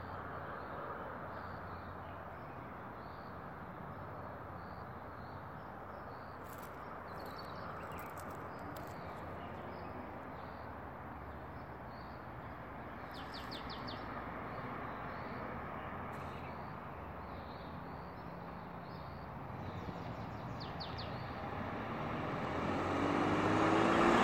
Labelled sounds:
African Pied Wagtail (Motacilla aguimp)
- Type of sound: call